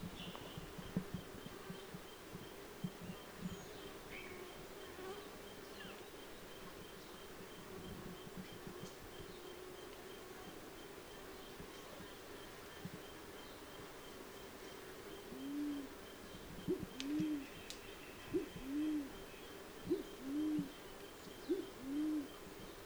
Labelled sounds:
Band-tailed Pigeon (Patagioenas fasciata)
- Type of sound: song